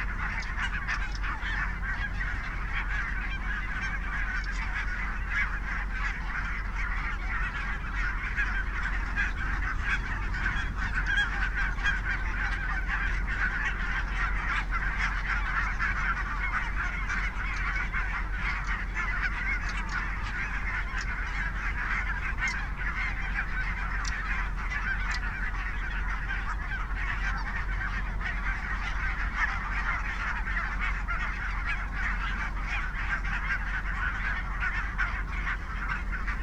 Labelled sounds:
Barnacle Goose (Branta leucopsis)